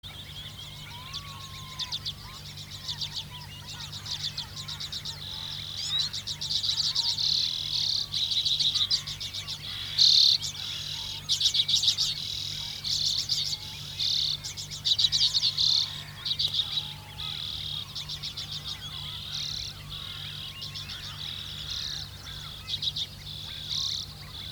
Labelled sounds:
Common Redpoll (Acanthis flammea)
- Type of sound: call, song
- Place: Zapolyarnyy rayon, Nenetskiy, Russian Federation
- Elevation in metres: 0
- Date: 2017-06-22 22:30